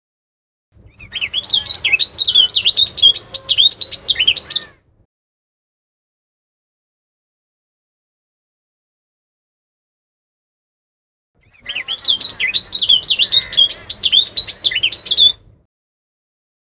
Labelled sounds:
Rufous-vented Grass Babbler (Laticilla burnesii)
- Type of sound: song
- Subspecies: burnesii
- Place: Harike, Punjab, India
- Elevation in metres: 217
- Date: 2012-12-20 17:02